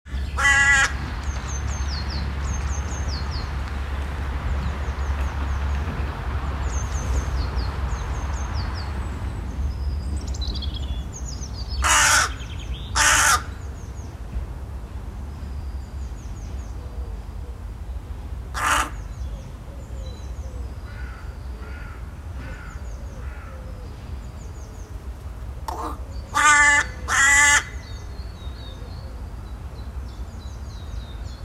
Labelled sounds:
Carrion Crow (Corvus corone)
- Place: Kreisfreie Stadt München (near München), Oberbayern, Bayern, Germany
- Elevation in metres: 550
- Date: 2023-04-09 11:30